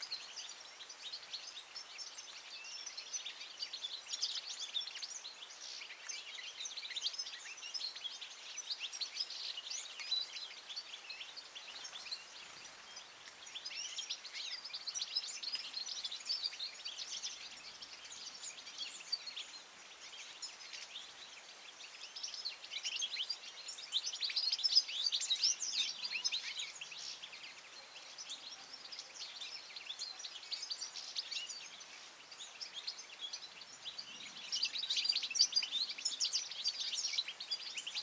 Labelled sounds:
European Goldfinch (Carduelis carduelis)